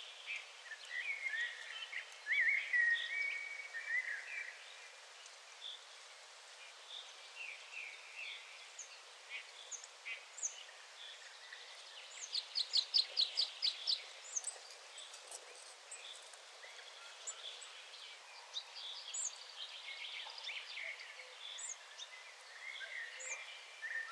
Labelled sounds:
Meadow Pipit (Anthus pratensis)